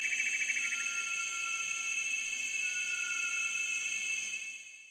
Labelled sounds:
Great Tinamou (Tinamus major)
- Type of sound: song
- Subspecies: major
- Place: Angoulème, Mana, French Guiana
- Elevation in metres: 50
- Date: 2017-09-02 19:00